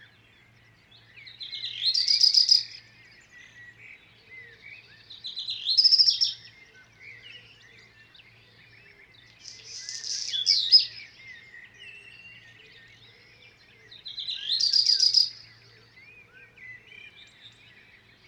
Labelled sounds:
Black Redstart (Phoenicurus ochruros)
- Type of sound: song